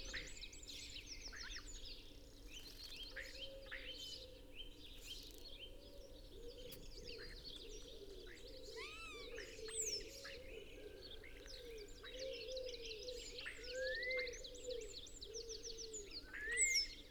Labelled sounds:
Common Starling (Sturnus vulgaris)
- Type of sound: call